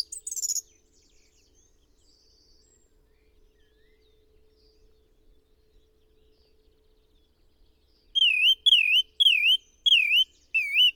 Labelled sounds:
Song Thrush (Turdus philomelos)
- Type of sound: song